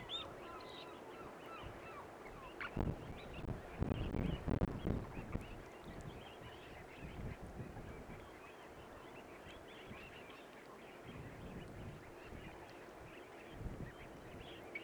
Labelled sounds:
Dunlin (Calidris alpina)